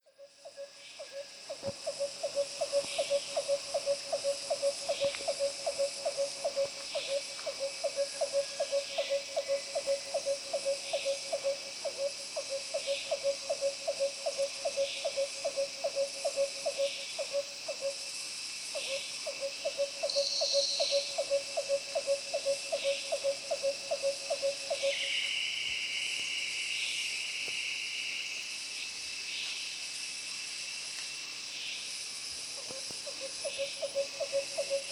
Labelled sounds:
Golden-whiskered Barbet (Psilopogon chrysopogon)
- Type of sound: song
- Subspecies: laetus
- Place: Fraser's Hill, Pahang, Malaysia
- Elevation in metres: 820
- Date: 1988-03-15 09:00